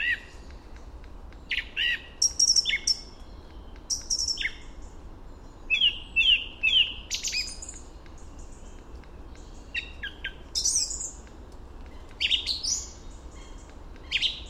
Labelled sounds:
Song Thrush (Turdus philomelos)
- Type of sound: song